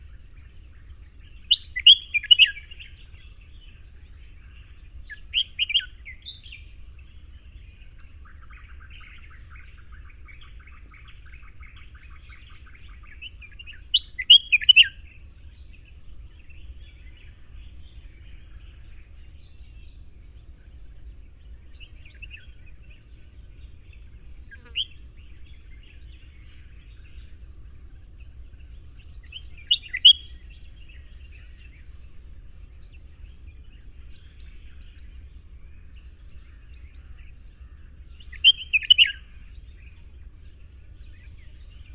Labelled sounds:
Red-whiskered Bulbul (Pycnonotus jocosus)
- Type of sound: call
- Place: Succorro plateau, North Goa, Goa, India
- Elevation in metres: 20
- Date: 2009-02-20 06:40